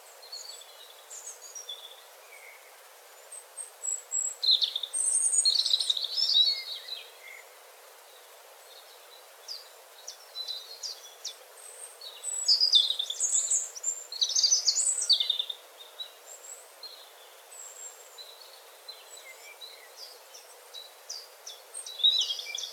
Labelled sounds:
European Robin (Erithacus rubecula)